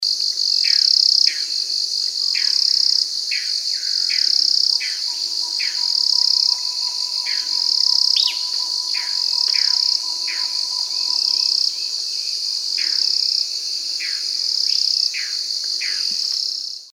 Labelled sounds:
Saturnine Antshrike (Thamnomanes saturninus)
- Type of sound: call
- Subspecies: saturninus
- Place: TI Coatá-Laranjal, south of Borba, AM, Brazil
- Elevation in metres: 30
- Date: 2004-08-13 08:00
- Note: Terra firme forest. A single higher pitched call in the middle of the cut